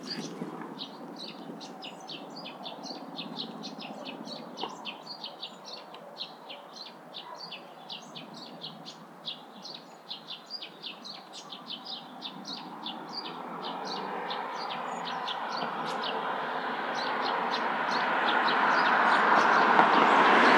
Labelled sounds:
Eurasian Tree Sparrow (Passer montanus)
- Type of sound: song
- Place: Bobingen / Schwettinger -in Bayern, Germany
- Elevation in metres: 516
- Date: 2022-02-22
- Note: "little flock in a hedge" -- recordet in residential area .. in a little lane lined by nice vegetable gardens. ....a short birdering-stroll -{ i moved with my rollator } .. weather was good cold... and i was dressed too light. Date/time: > Friday 22.02.2022--daytime? ...stroll lasts only 50 minutes place: (( KUSAwegEASTgärtenGREENhoisl-driis07 )) here: .. "group song" - ..same Passer montanus as XC705278 with 'group song', too. ... all birds of this stroll 22.02.22..see here . .. plus another walk e.g. in the year 2018 here ... hear all birds now